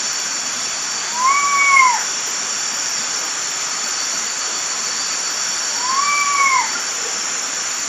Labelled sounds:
Mottled Owl (Strix virgata)
- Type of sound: song
- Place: Antonina, Parana Pousada Vila Flor Sede Orninthos, Brazil
- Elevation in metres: 120
- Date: 2019-04-13 19:38